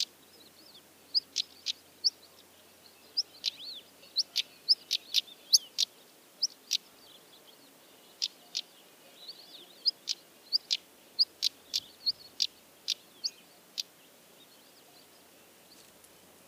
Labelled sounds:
European Stonechat (Saxicola rubicola)
- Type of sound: call